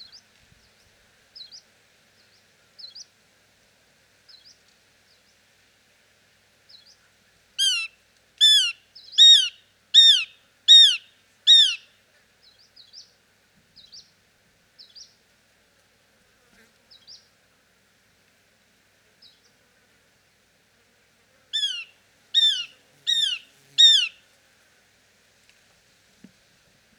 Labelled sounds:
Shikra (Accipiter badius)
- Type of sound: call